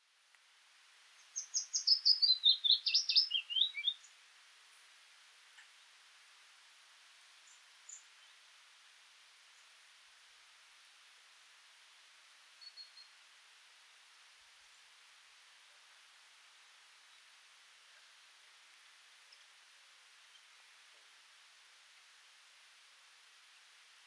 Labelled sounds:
Willow Warbler (Phylloscopus trochilus)
- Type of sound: song
- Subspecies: trochilus
- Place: Castlemorton Common, Worcestershire, England, United Kingdom
- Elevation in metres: 50
- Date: 2022-07-23 07:00
- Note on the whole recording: Singing three times (at start, 0:39, 1:11), presumably on breeding grounds here